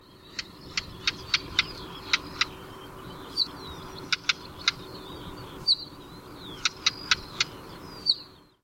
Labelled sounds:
Northern Wheatear (Oenanthe oenanthe)
- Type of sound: alarm call
- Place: Pehtsalo, Laitila, Southwest Finland, Finland
- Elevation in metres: 30
- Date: 2011-06-13 07:00